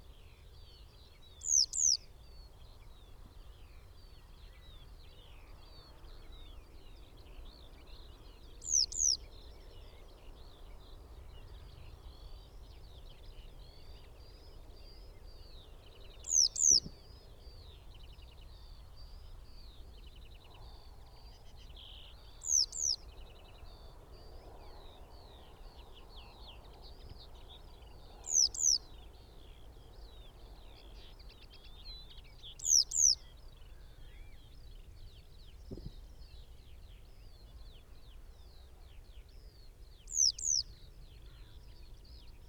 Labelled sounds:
Western Yellow Wagtail (Motacilla flava)